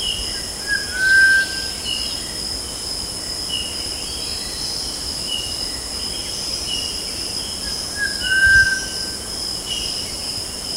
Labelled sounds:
Dark-throated Oriole (Oriolus xanthonotus)
- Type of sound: song